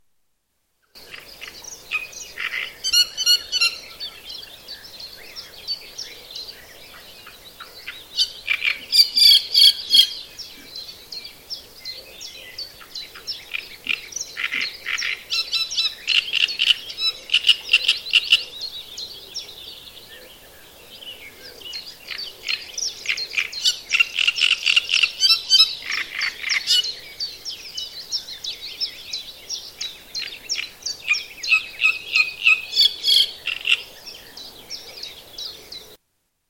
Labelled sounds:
Great Reed Warbler (Acrocephalus arundinaceus)
- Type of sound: song
- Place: Hjälms våtmark, Kungsbacka Municipality, Hallands län, Sweden
- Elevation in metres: 10
- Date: 2022-05-29 06:00